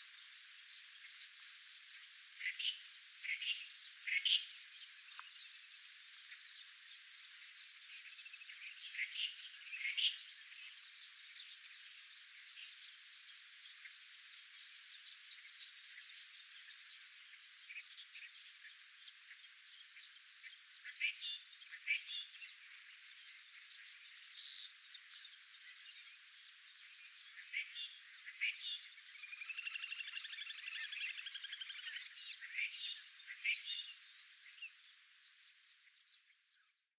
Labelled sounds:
Clamorous Reed Warbler (Acrocephalus stentoreus)
- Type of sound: song